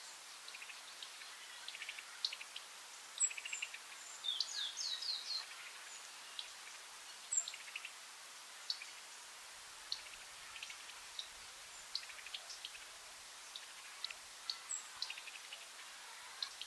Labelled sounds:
European Robin (Erithacus rubecula)
- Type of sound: call